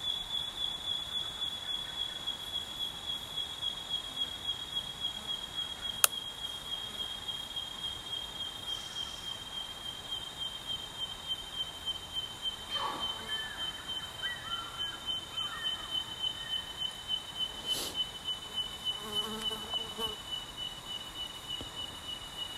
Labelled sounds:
Olive-green Camaroptera (Camaroptera chloronota)